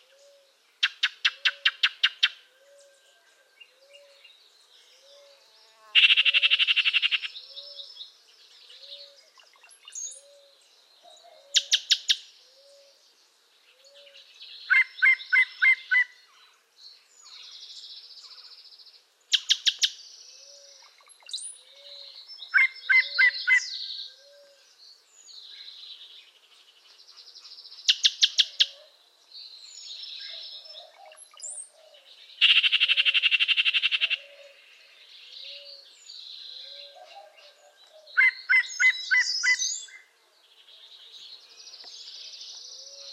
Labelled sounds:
Yellow-breasted Chat (Icteria virens)
- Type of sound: song